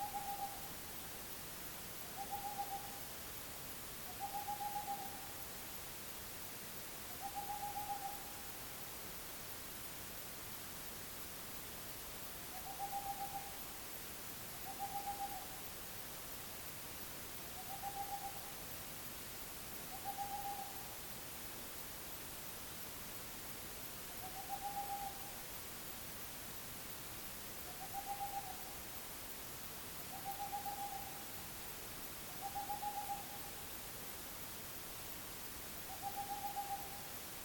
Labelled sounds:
Boreal Owl (Aegolius funereus)